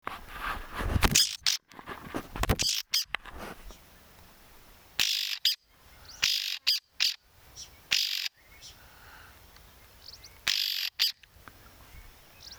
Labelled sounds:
Gurney's Sugarbird (Promerops gurneyi)
- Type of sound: alarm call
- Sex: male
- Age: adult
- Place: Hwiti Mountain, Haernertsburg, Limpopo, South Africa
- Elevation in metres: 1800
- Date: 2022-11-17 09:30
- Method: in the hand
- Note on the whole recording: male gives alarm calls while in hand after taken from mist net for ringing